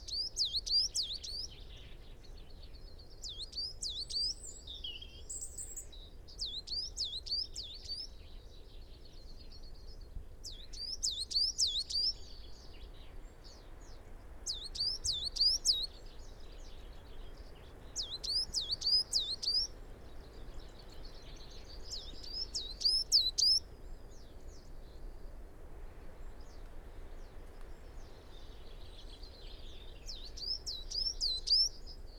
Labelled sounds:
Coal Tit (Periparus ater)
- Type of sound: song